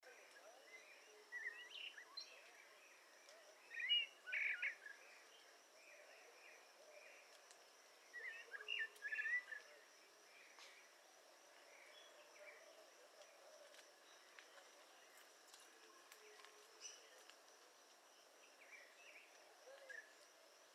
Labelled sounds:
Rufous-backed Thrush (Turdus rufopalliatus)
- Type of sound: song
- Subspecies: rufopalliatus
- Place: Parque La Colorada, Álamos, Sonora, Mexico
- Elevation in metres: 400
- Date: 2018-07-24 19:04